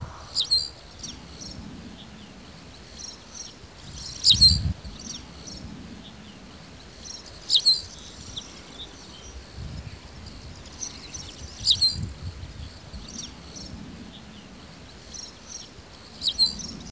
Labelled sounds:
Tawny Pipit (Anthus campestris)
- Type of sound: song
- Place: Montiano, Grosseto, Italy
- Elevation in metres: 180
- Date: 2006-05-01 18:00
- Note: the bird is perched on a telephone wire